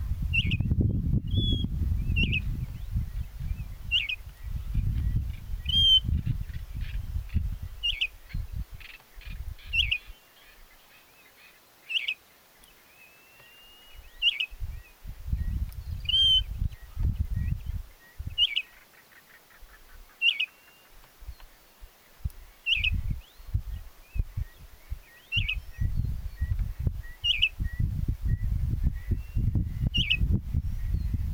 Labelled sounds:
Eastern Clapper Lark (Mirafra fasciolata)
- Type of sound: call